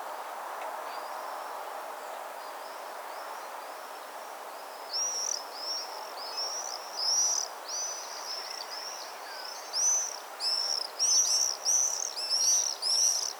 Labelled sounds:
Common Swift (Apus apus)
- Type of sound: call